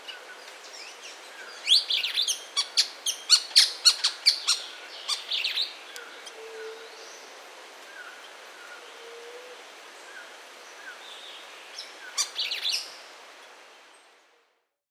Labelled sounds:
Streaked Flycatcher (Myiodynastes maculatus)
- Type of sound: call
- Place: Rio Claro reserve, San Francisco, Antioquia, Colombia
- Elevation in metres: 320
- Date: 2018-07-10 09:00